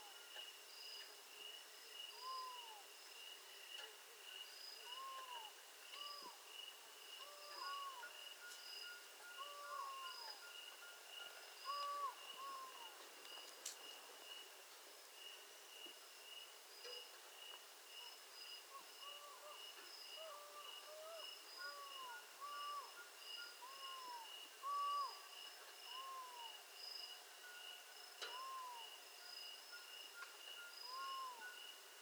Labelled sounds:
Collared Forest Falcon (Micrastur semitorquatus)
- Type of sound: call